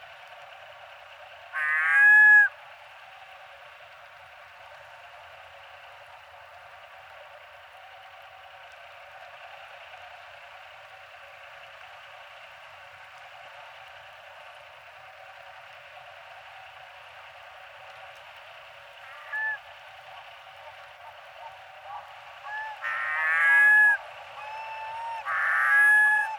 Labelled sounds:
American Herring Gull (Larus smithsonianus)
- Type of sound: call